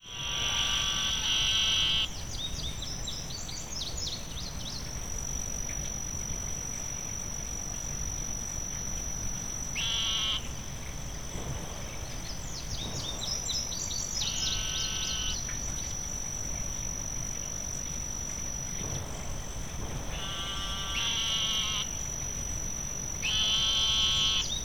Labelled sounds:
Eastern Narrow-mouthed Toad (Gastrophryne carolinensis)
- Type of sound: advertisement call
- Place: Twin Lakes Creek, Cumming, GA, United States
- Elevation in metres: 340
- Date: 2010-06-02 10:00